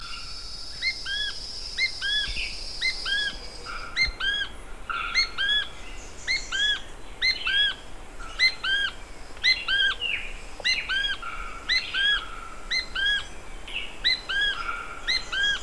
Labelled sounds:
Stripe-breasted Spinetail (Synallaxis cinnamomea)
- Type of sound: song
- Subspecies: aveledoi
- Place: Serrania de San Luis, Falcon, Venezuela
- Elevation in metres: 1000
- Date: 1995-04-30 09:00
- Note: ID certainty 100%. (Archiv. tape 17 side A track 24 seq. A)